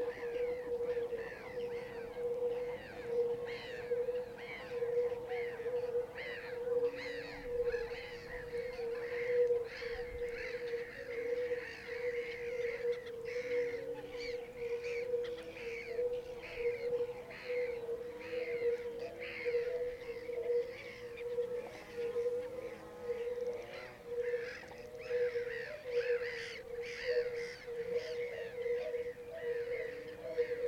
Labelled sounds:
Black-headed Gull (Chroicocephalus ridibundus)